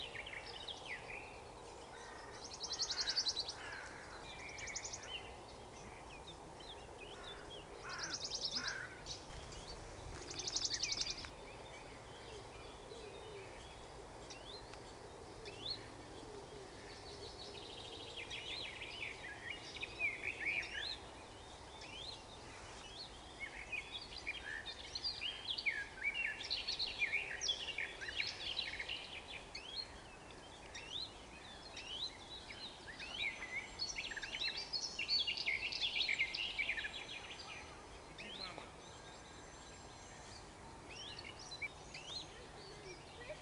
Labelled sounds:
Western Bonelli's Warbler (Phylloscopus bonelli)
- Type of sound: call, song
- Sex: male
- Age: adult
- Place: Gemeinde Hard (near Hard), Bregenz, Vorarlberg, Austria
- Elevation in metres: 400
- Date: 2016-05-05 07:30